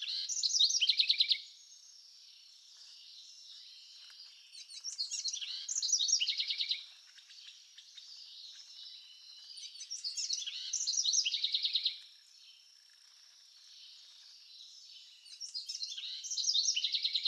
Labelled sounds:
House Wren (Troglodytes aedon)
- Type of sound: song